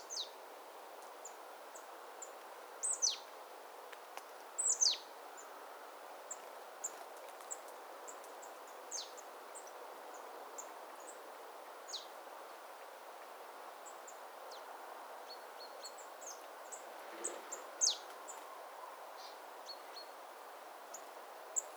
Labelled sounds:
Marsh Tit (Poecile palustris)
- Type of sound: call